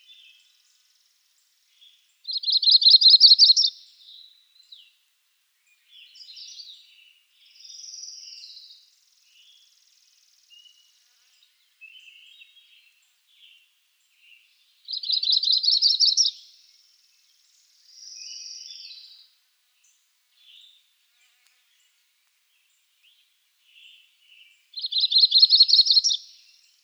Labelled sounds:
Audubon's Warbler (Setophaga auduboni)
- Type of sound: song